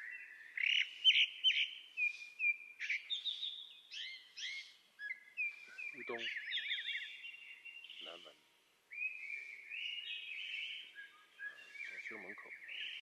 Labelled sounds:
Chinese Blackbird (Turdus mandarinus)
- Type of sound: song